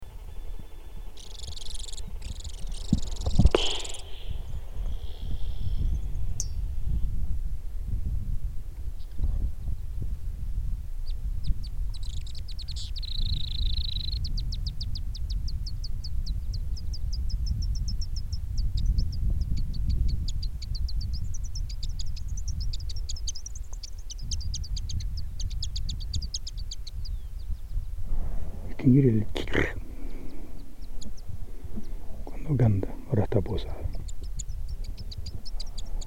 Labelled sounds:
Buff-winged Cinclodes (Cinclodes fuscus)
- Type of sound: song
- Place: Reserva 25 de Mayo (El Calafate), Santa Cruz, Argentina
- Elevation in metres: 800
- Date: 2016-12-13 00:00